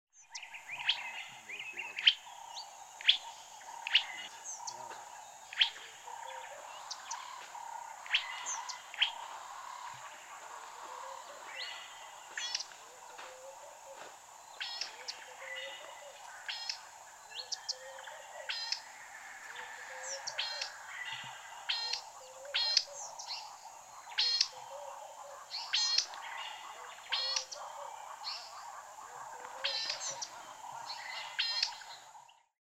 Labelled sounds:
Grey-backed Camaroptera (Camaroptera brevicaudata)
- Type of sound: call
- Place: Omaruru area west, Namibia
- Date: 2016-11-11 7:00